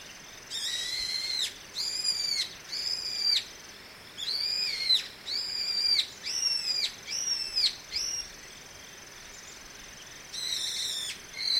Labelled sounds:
Brown-eared Bulbul (Hypsipetes amaurotis)
- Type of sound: call
- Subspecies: amaurotis
- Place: Yesan-gun, Chungcheongnam-do, South Korea
- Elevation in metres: 220
- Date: 2014-09-08 08:00